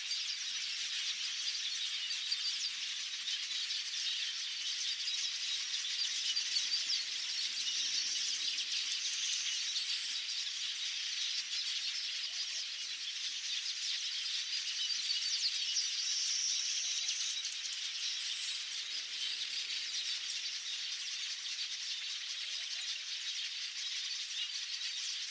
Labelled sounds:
Village Weaver (Ploceus cucullatus)
- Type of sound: call, song
- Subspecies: cucullatus
- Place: Ndayane area, Thiès, Senegal
- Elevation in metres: 2
- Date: 2015-09-13 09:00